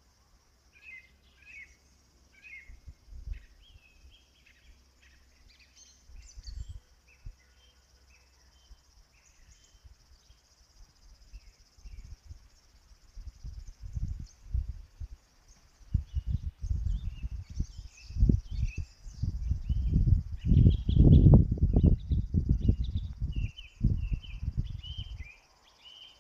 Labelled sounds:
Song Thrush (Turdus philomelos)
- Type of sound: song